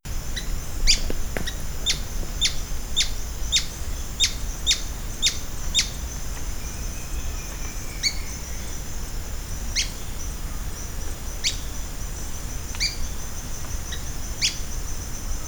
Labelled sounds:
Ochre-bellied Flycatcher (Mionectes oleagineus)
- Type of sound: song
- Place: Pipeline Road, Soberania National Park, Panama
- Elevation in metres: 70
- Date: 2017-03-23 07:46
- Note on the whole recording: Male flying from perch to perch, singing on his territory